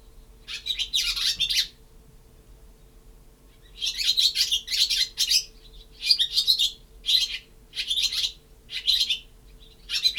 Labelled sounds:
Barn Swallow (Hirundo rustica)
- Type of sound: call